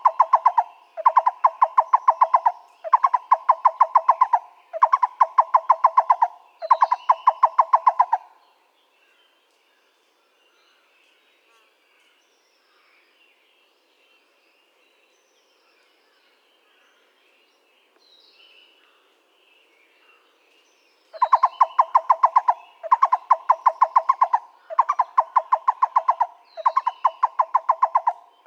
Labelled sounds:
Chinese Barbet (Psilopogon faber)
- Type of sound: song